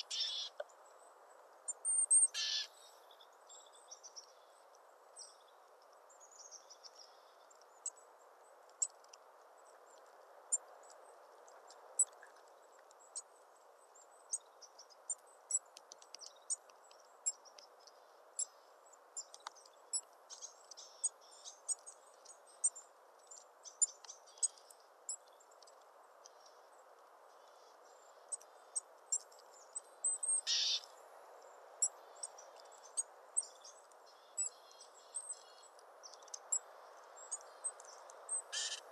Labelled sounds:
Willow Tit (Poecile montanus)
- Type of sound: call